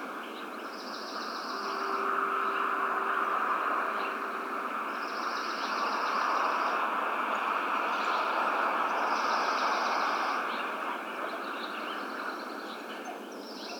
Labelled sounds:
Dark-eyed Junco (Junco hyemalis)
- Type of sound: song